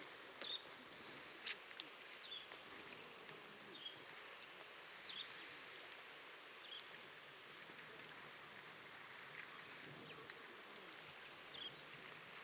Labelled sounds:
Curlew Sandpiper (Calidris ferruginea)
- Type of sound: flight call
- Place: Zereg, Khovd, Mongolia
- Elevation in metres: 1100
- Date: 2022-09-04 08:30